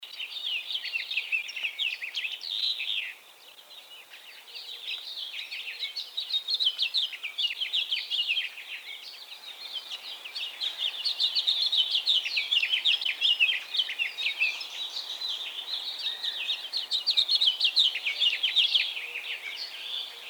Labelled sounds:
House Finch (Haemorhous mexicanus)
- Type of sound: song
- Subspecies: frontalis
- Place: San Quintin (Estero), Baja California, Mexico
- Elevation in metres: 0
- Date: 2001-06-14 05:30